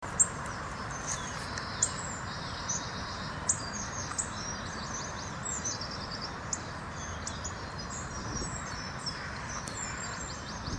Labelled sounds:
Hawfinch (Coccothraustes coccothraustes)
- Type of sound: call
- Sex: male
- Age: adult
- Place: Dommelplantsoen, Eindhoven, Noord-Brabant, Netherlands
- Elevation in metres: 20
- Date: 2020-03-13 09:29